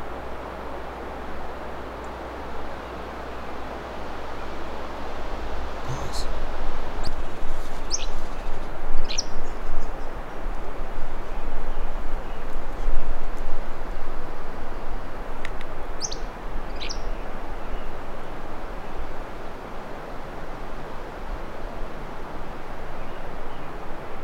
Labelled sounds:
Hammond's Flycatcher (Empidonax hammondii)
- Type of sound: song